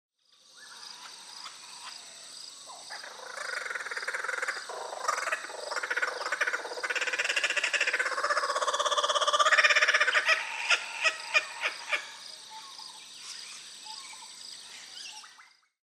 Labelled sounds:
Laughing Kookaburra (Dacelo novaeguineae)
- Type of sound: song
- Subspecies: novaeguineae
- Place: Koombooloomba, Tablelands Regional, Queensland, Australia
- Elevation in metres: 700
- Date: 2020-01-19 07:30